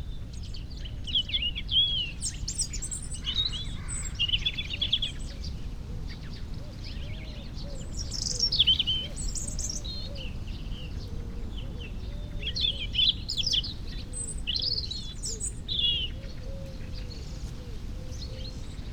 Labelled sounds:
European Robin (Erithacus rubecula)
- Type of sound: song